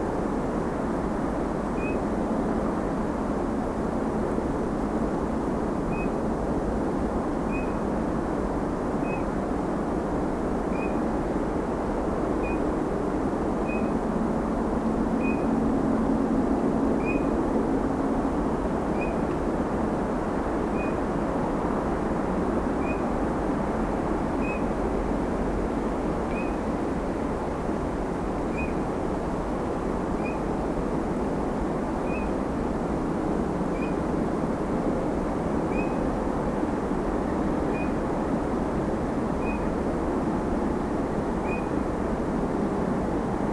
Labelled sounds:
Eurasian Bullfinch (Pyrrhula pyrrhula)